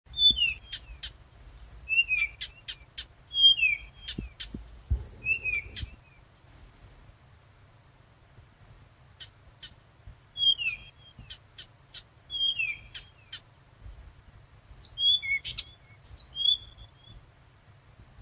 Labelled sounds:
Blyth's Reed Warbler (Acrocephalus dumetorum)
- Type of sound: imitation, song
- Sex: male
- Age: adult
- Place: Vändra, Põhja-Pärnumaa Rural Municipality, Pärnu maakond, Estonia
- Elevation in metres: 40
- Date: 2021-05-25 01:00
- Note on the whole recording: This bird sang quite near my home in a Lilac bush. This was my first BRW named Viido. Part 2 of the same bird of Viido